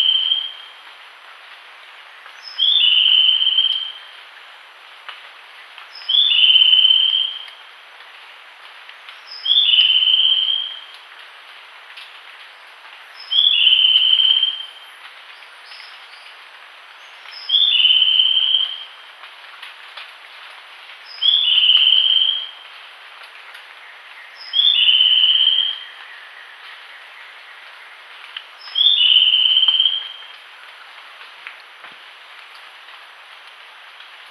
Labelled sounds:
White-breasted Wood Wren (Henicorhina leucosticta)
- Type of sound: song